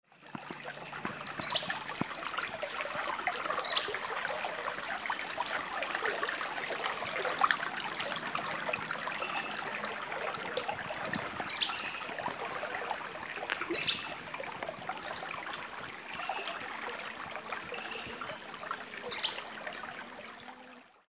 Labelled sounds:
Baird's Flycatcher (Myiodynastes bairdii)
- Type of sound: drumming, song
- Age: adult
- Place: Reserva Natural La Ceiba (Zapotillo - Loja) Malvas, Ecuador
- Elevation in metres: 260
- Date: 2017-03-10 09:00